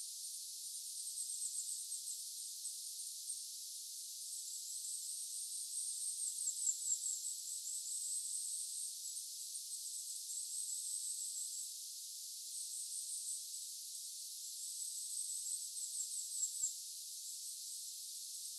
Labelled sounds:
Goldcrest (Regulus regulus)
- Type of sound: call